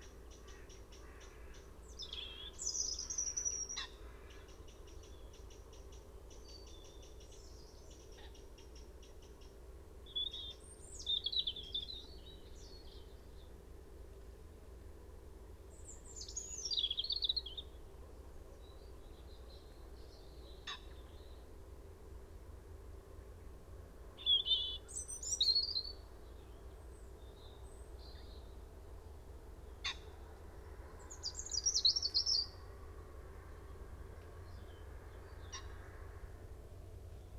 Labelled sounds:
European Robin (Erithacus rubecula)
- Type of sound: song